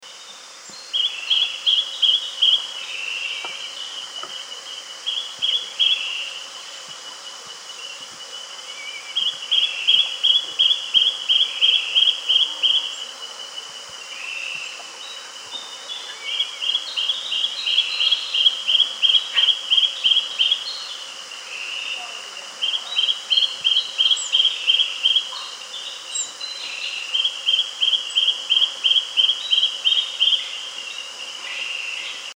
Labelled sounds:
Sharpe's Apalis (Apalis sharpii)
- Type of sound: song
- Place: Kakum NP (walkway), Ghana
- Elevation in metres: 220
- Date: 2016-04-07